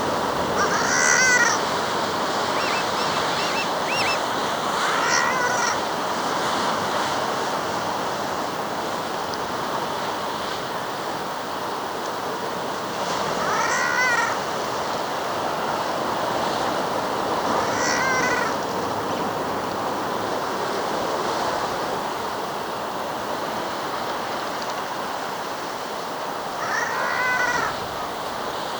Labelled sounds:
Common Murre (Uria aalge)
- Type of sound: begging call, call
- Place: Onverdarnes, Iceland
- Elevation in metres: 0
- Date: 2018-07-17 16:00